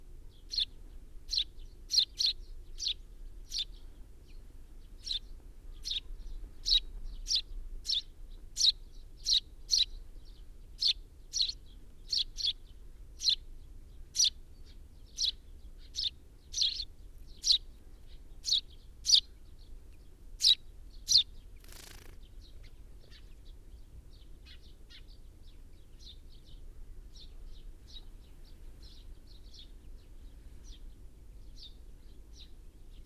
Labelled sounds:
Eurasian Tree Sparrow (Passer montanus)
- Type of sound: call
- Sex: female, male
- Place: Ryedale District (near West Lutton), North Yorkshire, England, United Kingdom
- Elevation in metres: 100
- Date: 2014-01-05 08:26